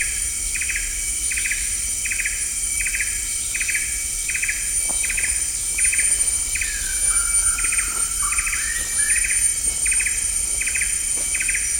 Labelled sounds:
Blue-eared Barbet (Psilopogon duvaucelii)
- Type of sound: call
- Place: Panti Bird Sanctuary, Johor, Malaysia
- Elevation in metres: 10
- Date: 2022-04-24 13:46